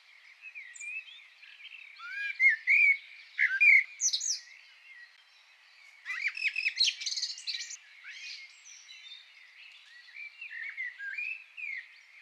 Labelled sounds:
Common Blackbird (Turdus merula)